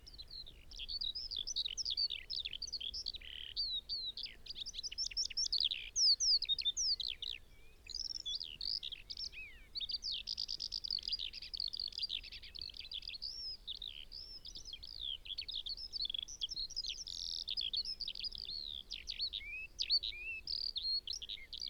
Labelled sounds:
Eurasian Skylark (Alauda arvensis)
- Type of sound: song
- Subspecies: arvensis
- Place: Ryedale District, (near Helperthorpe), North Yorkshire, England, United Kingdom
- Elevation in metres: 90
- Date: 2021-06-06 07:35